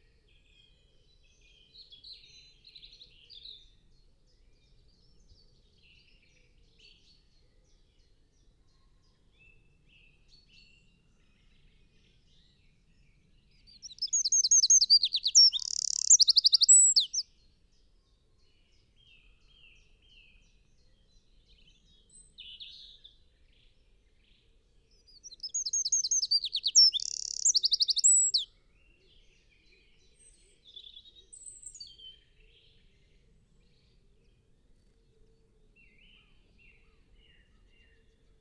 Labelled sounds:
Eurasian Wren (Troglodytes troglodytes)
- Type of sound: song